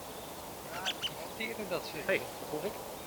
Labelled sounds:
Ring Ouzel (Turdus torquatus)
- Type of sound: flight call
- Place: Leusden, Leusden, Utrecht, Netherlands
- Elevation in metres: 10
- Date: 2020-04-04 08:30